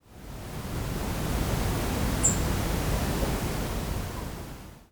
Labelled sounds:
Song Thrush (Turdus philomelos)
- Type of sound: nocturnal flight call
- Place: Urbanização Mato Santo Espírito, Tavira, Faro, Portugal
- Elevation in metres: 30
- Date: 2021-10-22 04:15
- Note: Recorder: Zoom H1n Windscreen: Zoom WSU-1 Editing: Audacity (High-pass filter 3250Hz/6dB, sound normalized to -3dB)